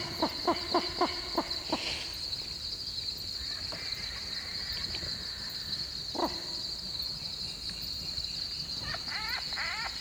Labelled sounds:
Raja Shelduck (Radjah radjah)
- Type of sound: call